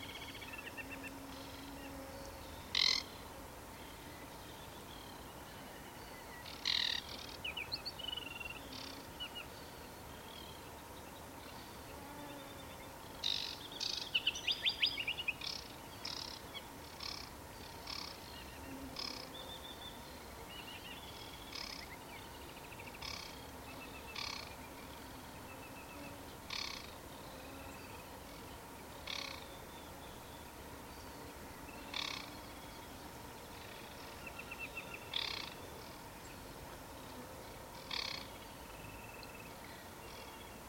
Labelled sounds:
Aquatic Warbler (Acrocephalus paludicola)
- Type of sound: song